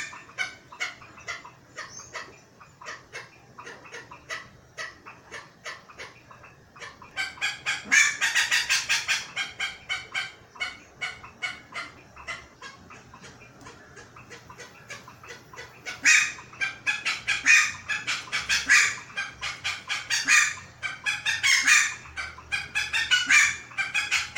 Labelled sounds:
Grey-cowled Wood Rail (Aramides cajaneus)
- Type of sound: call